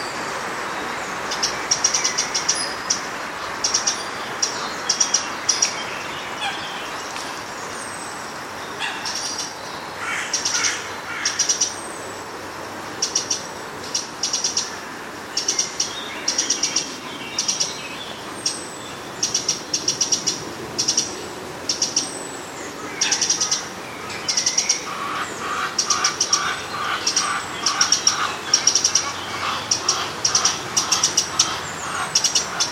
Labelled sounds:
Eurasian Wren (Troglodytes troglodytes)
- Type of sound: song